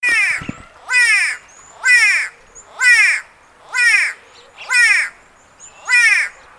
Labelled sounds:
White-bellied Go-away-bird (Crinifer leucogaster)
- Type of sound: call
- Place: Abidjatta-Shalla National Park HQ area, Ethiopia
- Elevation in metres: 1600
- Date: 2019-10-27 11:30